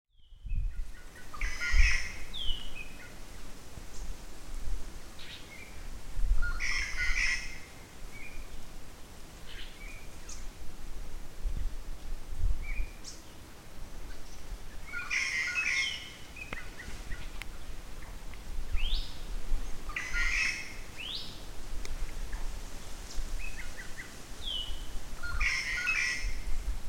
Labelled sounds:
Grey Treepie (Dendrocitta formosae)
- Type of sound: call
- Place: Doi Lang view point, Mae Ai District, Chiang Mai, Thailand
- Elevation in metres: 2100
- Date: 2008-11-14 13:40